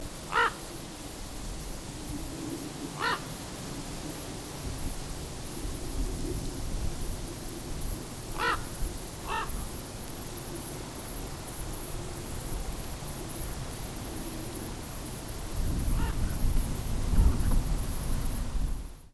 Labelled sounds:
Northern Raven (Corvus corax)
- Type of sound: flight call
- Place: Prades-d'Aubrac, Aveyron, Occitanie, France
- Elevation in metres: 1300
- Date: 2018-08-10 13:30